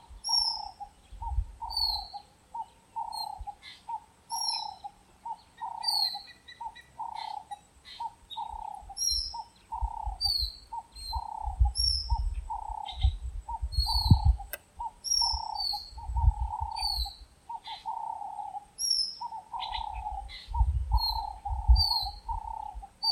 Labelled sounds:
Arnot's Chat (Myrmecocichla arnotti)
- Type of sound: call